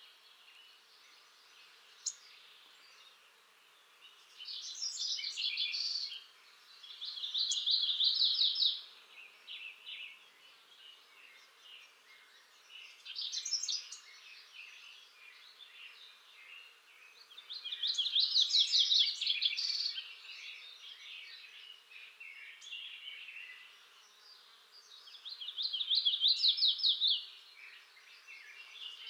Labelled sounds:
Painted Whitestart (Myioborus pictus)
- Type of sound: song